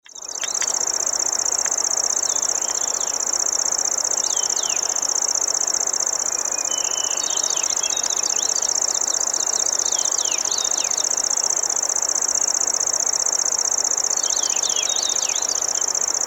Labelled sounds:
Lanceolated Warbler (Locustella lanceolata)
- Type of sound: song
- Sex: male
- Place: Esso, Bystrinsky District, Kamchatka Krai, Russian Federation
- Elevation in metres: 480
- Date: 2019-06-20 06:00